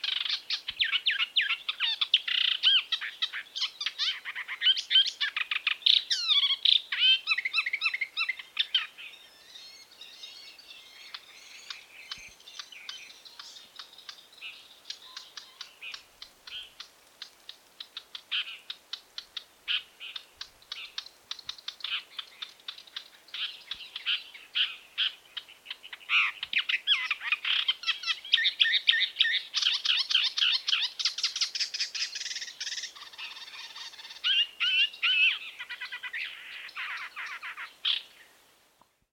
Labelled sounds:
Thick-billed Warbler (Arundinax aedon)
- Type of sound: song